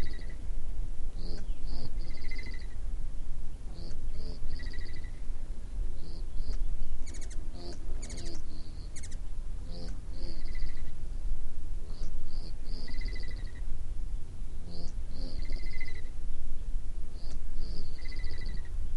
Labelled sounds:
Black-chinned Hummingbird (Archilochus alexandri)
- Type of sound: song